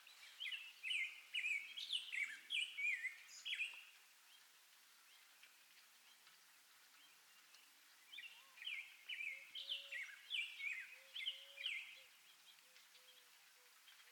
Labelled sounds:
Black-headed Grosbeak (Pheucticus melanocephalus)
- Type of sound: song
- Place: Blue Spruce & Conifer (near Fort Collins), Larimer County, Colorado, United States
- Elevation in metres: 1500
- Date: 2017-05-21 11:00